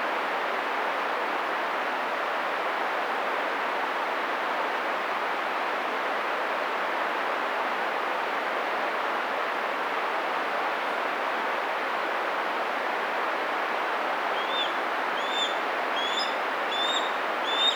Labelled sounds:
Harris's Hawk (Parabuteo unicinctus)